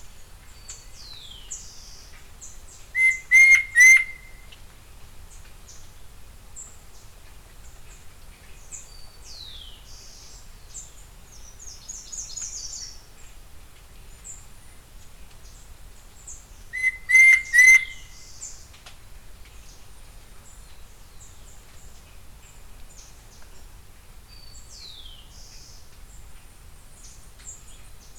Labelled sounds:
Yellow-breasted Antpitta (Grallaria flavotincta)
- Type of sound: song